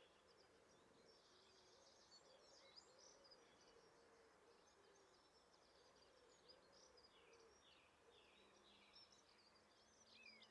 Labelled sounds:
Song Thrush (Turdus philomelos)